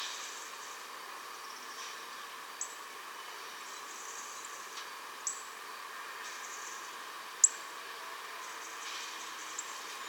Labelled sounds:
Hawfinch (Coccothraustes coccothraustes)
- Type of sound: nocturnal flight call
- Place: Premià de Mar, Spain
- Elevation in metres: 0
- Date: 2022-10-27 07:00